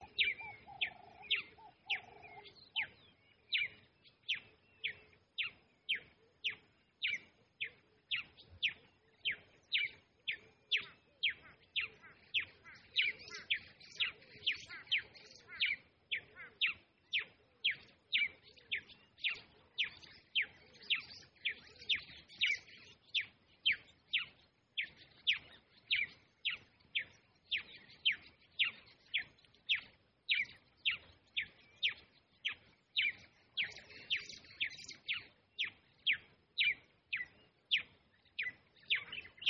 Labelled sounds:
Parrot-billed Sparrow (Passer gongonensis)
- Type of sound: call
- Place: Satao Elarai, Kajiado County, Kenya
- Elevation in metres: 1500
- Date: 2021-01-07 11:31